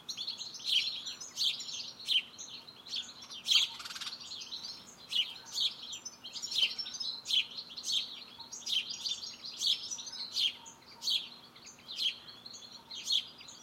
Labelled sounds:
House Sparrow (Passer domesticus)